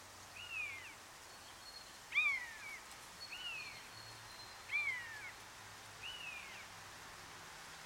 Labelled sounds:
Common Buzzard (Buteo buteo)
- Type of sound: flight call
- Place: Coulaines, Sarthe, Pays de la Loire, France
- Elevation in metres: 50
- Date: 2021-02-07 13:00